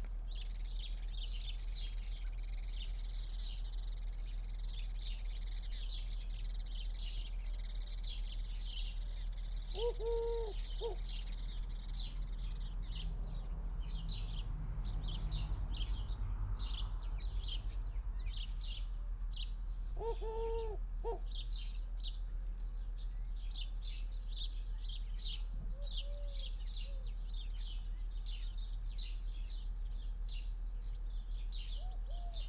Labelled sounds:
Eurasian Collared Dove (Streptopelia decaocto)